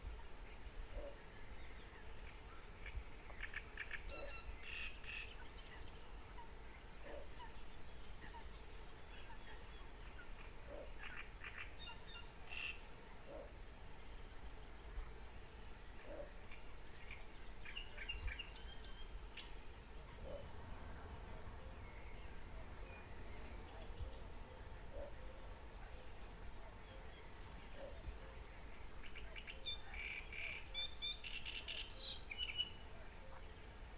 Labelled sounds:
Little Bittern (Ixobrychus minutus)
- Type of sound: song